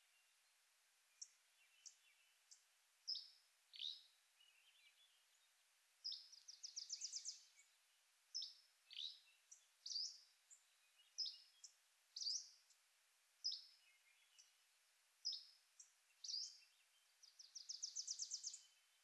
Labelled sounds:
American Dusky Flycatcher (Empidonax oberholseri)
- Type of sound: song